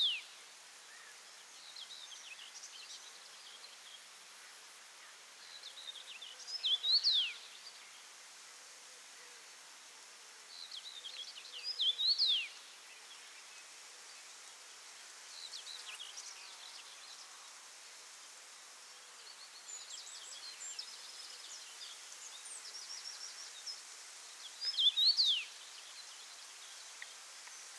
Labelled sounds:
Common Rosefinch (Carpodacus erythrinus)
- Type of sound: song